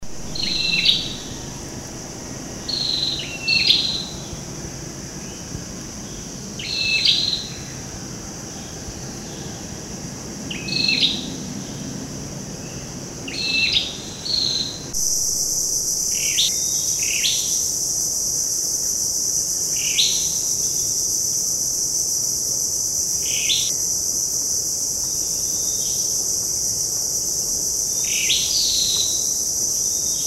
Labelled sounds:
Ashy Tailorbird (Orthotomus ruficeps)
- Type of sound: call, song
- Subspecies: borneoensis
- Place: Likas Lagoon Wetlands, Kota Kinabalu, Sabah, Borneo, Malaysia
- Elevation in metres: 15
- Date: 2009-08-04
- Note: Several birds flitting about around me in the mangroves